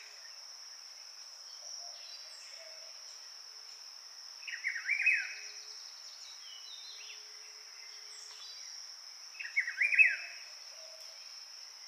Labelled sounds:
Rufous-browed Peppershrike (Cyclarhis gujanensis)
- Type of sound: song